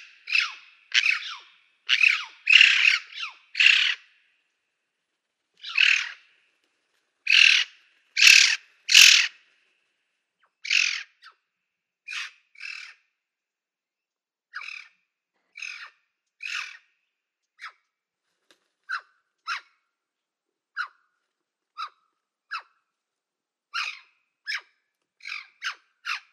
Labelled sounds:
Black-throated Magpie-Jay (Calocitta colliei)
- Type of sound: call